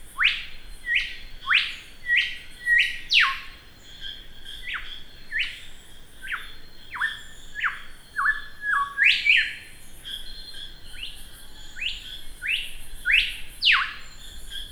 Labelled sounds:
Oriole Whistler (Pachycephala orioloides)
- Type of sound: song